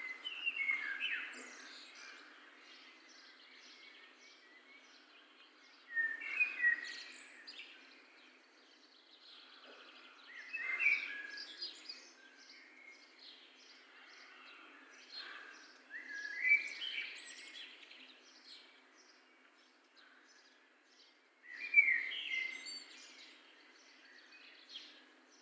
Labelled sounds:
Common Blackbird (Turdus merula)